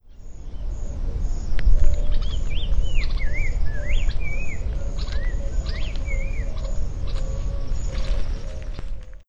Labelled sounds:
Black-crowned Tchagra (Tchagra senegalus)
- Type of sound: song
- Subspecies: senegalus
- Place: Legon Botanical Garden, Accra, Ghana
- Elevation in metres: 80
- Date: 2021-11-24 07:10
- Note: Some doves in the background species